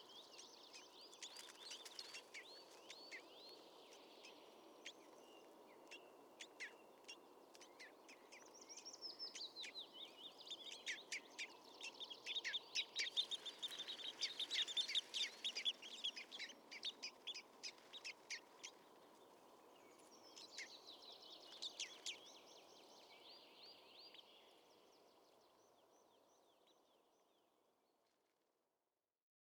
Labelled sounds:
Parrot Crossbill (Loxia pytyopsittacus)
- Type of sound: call